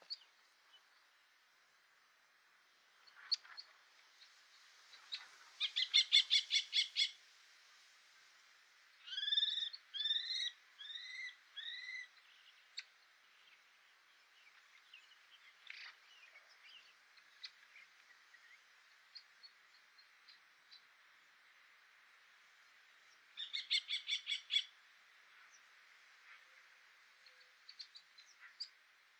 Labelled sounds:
Common Kestrel (Falco tinnunculus)